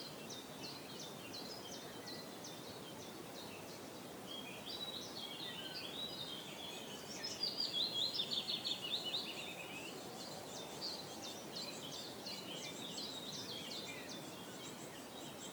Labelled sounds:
Willow Warbler (Phylloscopus trochilus)
- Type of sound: song